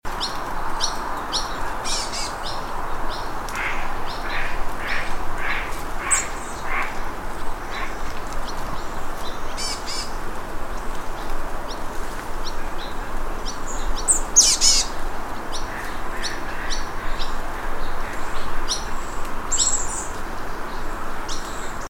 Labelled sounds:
Barn Swallow (Hirundo rustica)
- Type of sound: call
- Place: Swan Lake, Victoria, Vancouver Island, BC, Canada
- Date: 2012-08-26 08:42